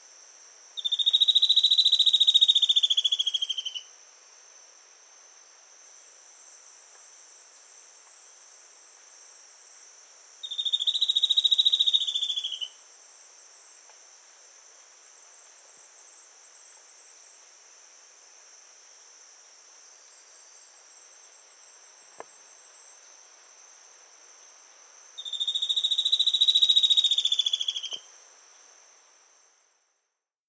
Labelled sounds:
Spot-winged Antbird (Myrmelastes leucostigma)
- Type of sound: song